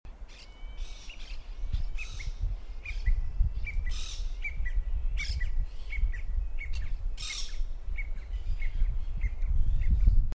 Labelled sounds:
Great Rufous Woodcreeper (Xiphocolaptes major)
- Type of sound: song
- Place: PN Tte Enciso, Dep Boqueron, Paraguay
- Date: 2008-10-16